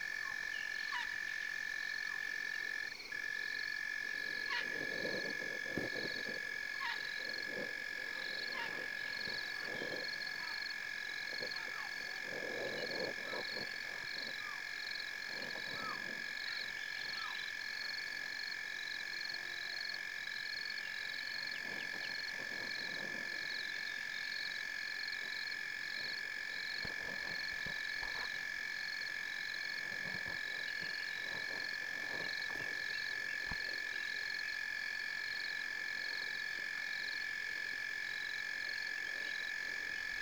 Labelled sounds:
African mole cricket (Gryllotalpa africana)
- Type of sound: calling song
- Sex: male
- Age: adult
- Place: (Andalucia), Doñana National park, surroundings Palacio de Doñana, 2014-05-12, Spain
- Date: 2014-05-12 00:26
- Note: more species in background